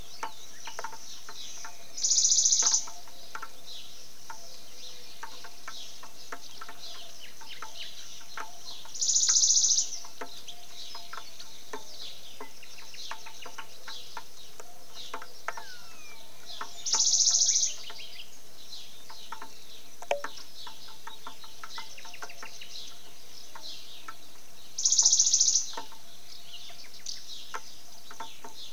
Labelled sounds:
Western Bonelli's Warbler (Phylloscopus bonelli)
- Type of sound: call
- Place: Santa Coloma de Queralt, Catalunya, Spain
- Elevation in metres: 700
- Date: 2023-05-07 09:30